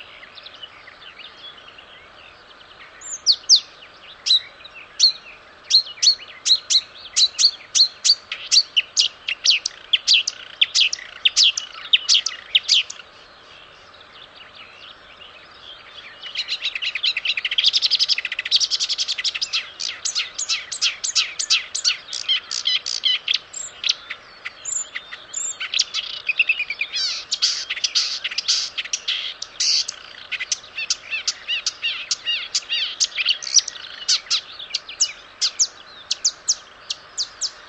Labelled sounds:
Marsh Warbler (Acrocephalus palustris)
- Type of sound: song